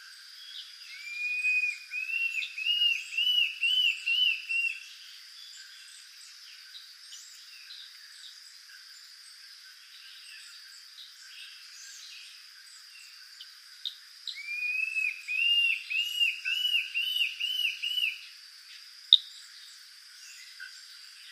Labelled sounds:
Tufted Antshrike (Mackenziaena severa)
- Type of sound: song